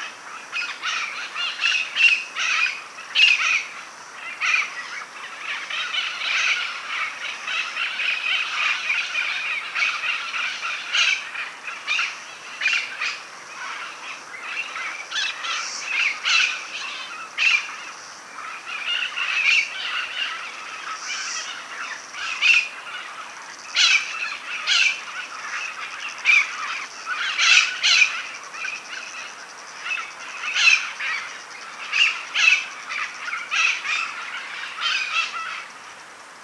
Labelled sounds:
Mitred Parakeet (Psittacara mitratus)